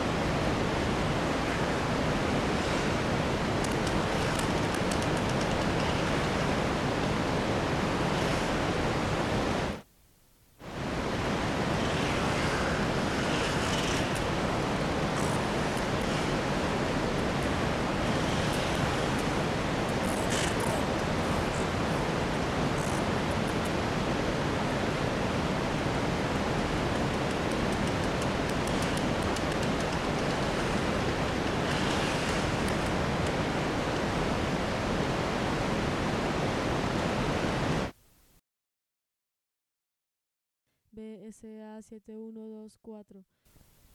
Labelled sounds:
Oilbird (Steatornis caripensis)